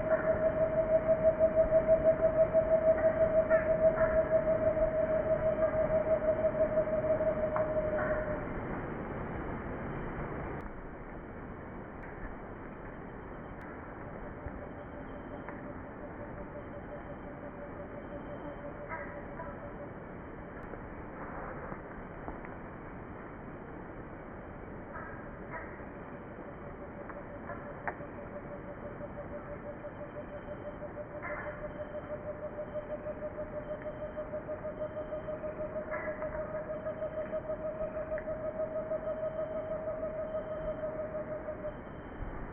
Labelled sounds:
Rufescent Screech Owl (Megascops ingens)
- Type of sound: song